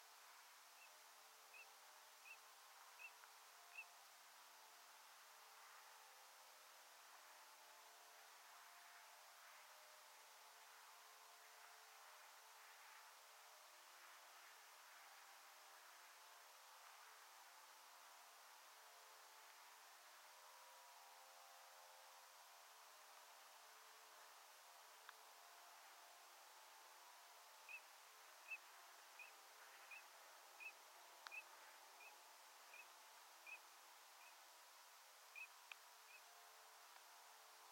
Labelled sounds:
Eurasian Teal (Anas crecca)
- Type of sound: nocturnal flight call
- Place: Albussac, Corrèze, Nouvelle-Aquitaine, France
- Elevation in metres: 500
- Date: 2021-03-08 20:30